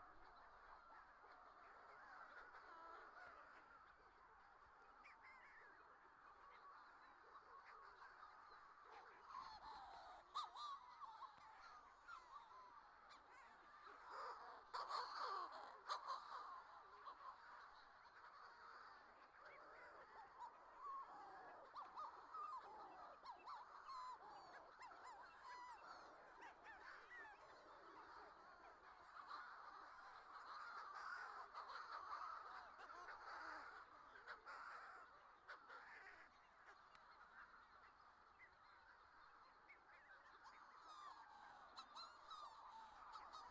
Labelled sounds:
Manx Shearwater (Puffinus puffinus)